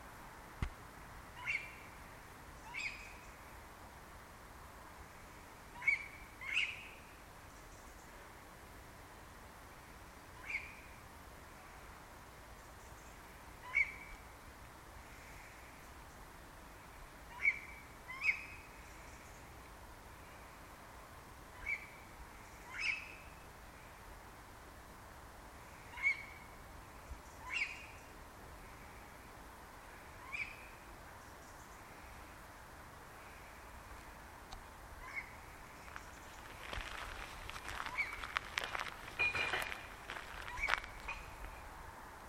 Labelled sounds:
Tawny Owl (Strix aluco)
- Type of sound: call
- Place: Stockholm, Stockholm Municipality, Stockholms län, Borgen, Sweden
- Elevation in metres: 20
- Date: 2016-09-24 19:30
- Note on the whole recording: Bird calling but not seen and not put off by the sound of the local residents putting out their re-cycling. The bird continued calling for a further minute, but there was too much interference for me to include it. The bird was calling from a fairly dense wooded area on the edge of the Sodra Djurgarden park, but not far from an industrial est estate and docks on one side and open grassland on the other side. There are houses nearby and building associated with riding stables